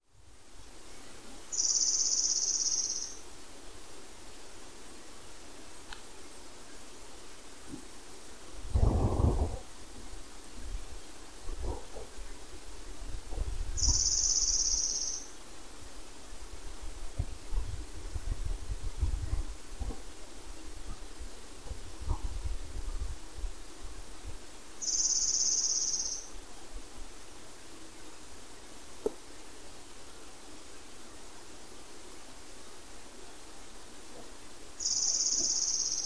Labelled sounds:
White-sided Flowerpiercer (Diglossa albilatera)
- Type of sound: song
- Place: Finca Cortaderal, Santa Rosa de Cabal, Risaralda, Colombia
- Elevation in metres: 3100
- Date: 2023-08-02 08:30